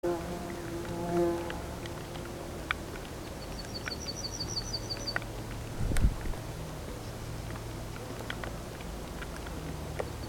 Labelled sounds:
Pine Bunting (Emberiza leucocephalos)
- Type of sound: song
- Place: Khonuu, Momskiy Natsional'nyy Ulus, Respublika Sakha (Yakutiya), Russian Federation
- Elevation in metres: 190
- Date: 2021-06-03 16:00